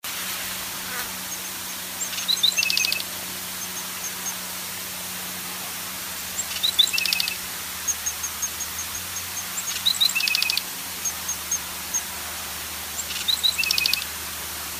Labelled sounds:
Black-throated Sparrow (Amphispiza bilineata)
- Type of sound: song
- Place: Arizona (near Aguila), Maricopa County, Arizona, United States
- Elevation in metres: 700
- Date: 2017-03-19 11:00